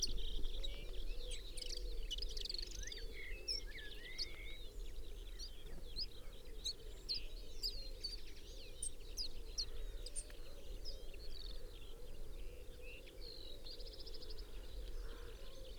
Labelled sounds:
Common Chiffchaff (Phylloscopus collybita)
- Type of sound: call
- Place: Ryedale District (near Helperthorpe), North Yorkshire, England, United Kingdom
- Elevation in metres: 80
- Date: 2011-07-03 04:46